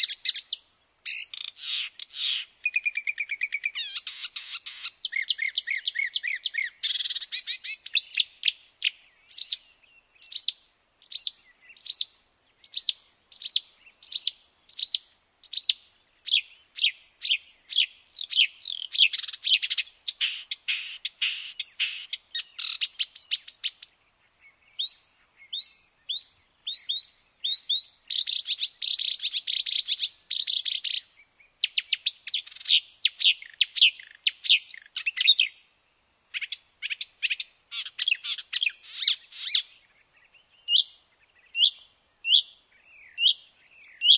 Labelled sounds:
Marsh Warbler (Acrocephalus palustris)